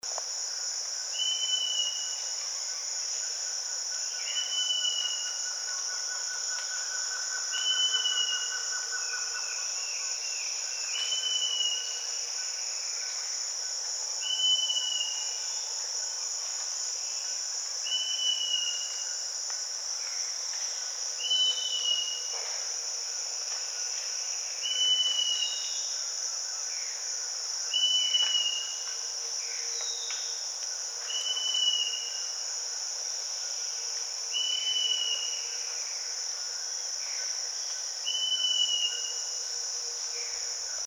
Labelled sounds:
Collared Gnatwren (Microbates collaris)
- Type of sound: song
- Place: ZF2 km 34, 80km north of Manaus, Brazil
- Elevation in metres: 110
- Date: 2012-06-05 07:30